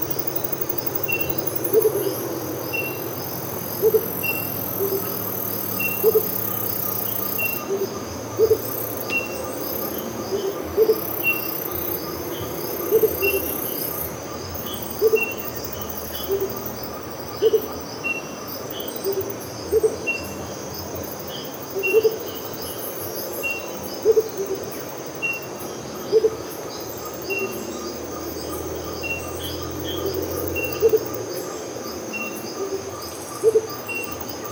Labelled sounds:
Amazonian Motmot (Momotus momota)
- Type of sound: song